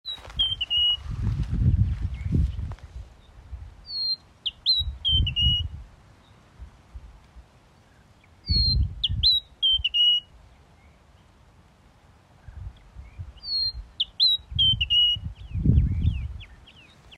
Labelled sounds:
Western Bristlebird (Dasyornis longirostris)
- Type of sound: song
- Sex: male
- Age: adult
- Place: Cheynes, City of Albany, Western Australia, Australia
- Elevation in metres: 30
- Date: 2023-10-03 11:00